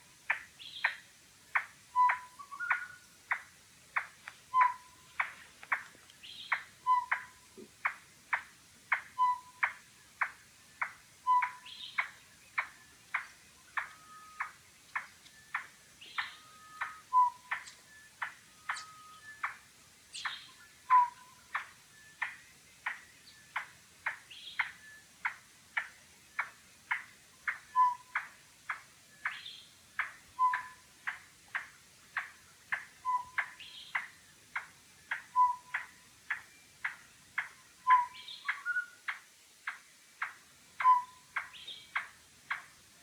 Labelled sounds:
Eastern Nicator (Nicator gularis)
- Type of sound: call